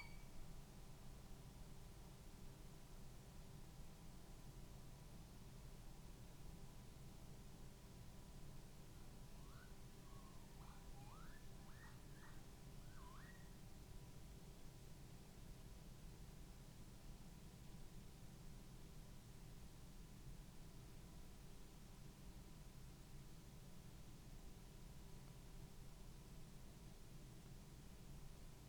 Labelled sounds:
Tawny Owl (Strix aluco)